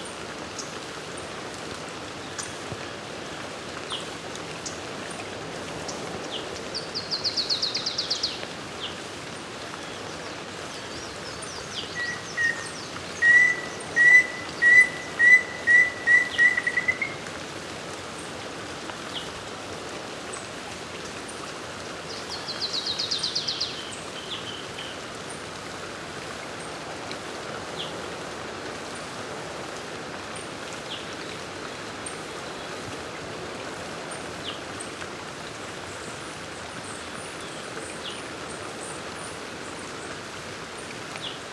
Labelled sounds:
Chestnut-naped Antpitta (Grallaria nuchalis)
- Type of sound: song